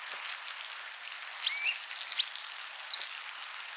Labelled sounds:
Western Yellow Wagtail (Motacilla flava)
- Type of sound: call
- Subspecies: flava
- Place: Hyères, Var, Provence-Alpes-Côte d'Azur, France
- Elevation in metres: 0
- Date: 2017-04-26 18:30